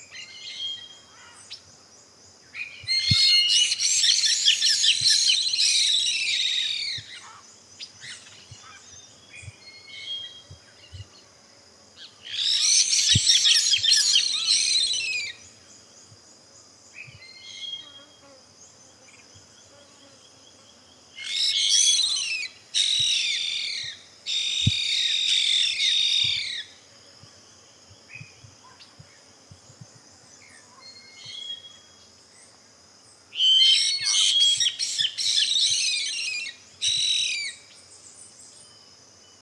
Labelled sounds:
White-bellied Parrot (Pionites leucogaster)
- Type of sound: song